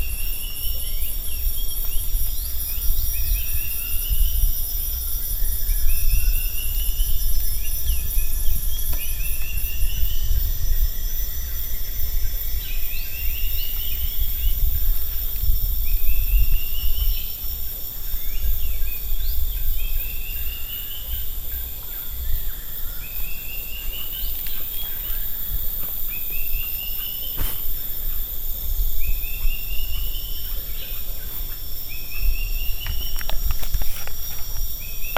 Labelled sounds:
Square-tailed Drongo-Cuckoo (Surniculus lugubris)
- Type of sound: song